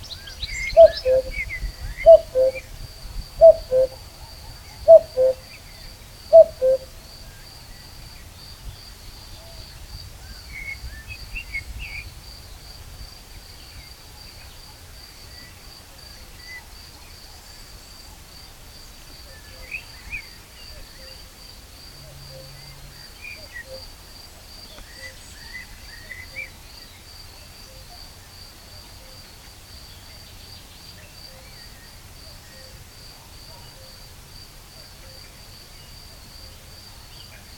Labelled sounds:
Common Cuckoo (Cuculus canorus)
- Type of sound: song